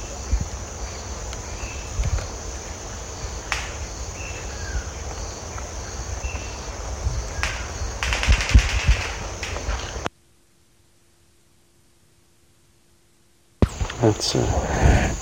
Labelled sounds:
Rufous-vented Ground Cuckoo (Neomorphus geoffroyi)
- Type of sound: bill snap response to playback